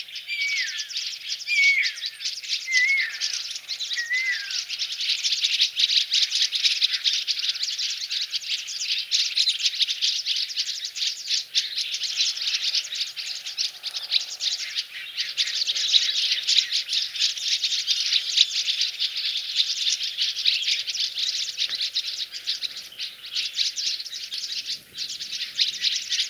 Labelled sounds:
Common Bulbul (Pycnonotus barbatus)